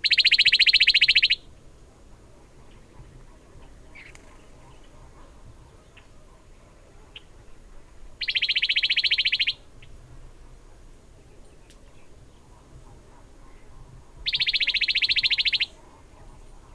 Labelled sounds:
Mangrove Vireo (Vireo pallens)
- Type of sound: call